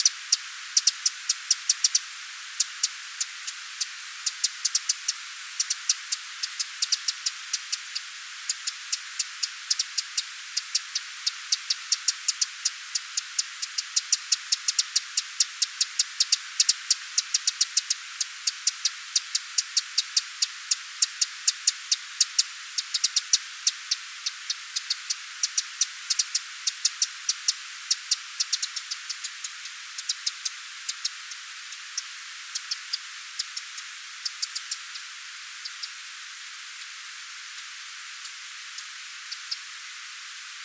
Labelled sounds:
Eurasian Wren (Troglodytes troglodytes)
- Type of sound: call